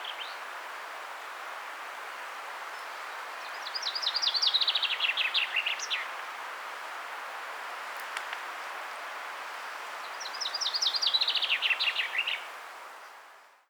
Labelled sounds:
Common Chaffinch (Fringilla coelebs)
- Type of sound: song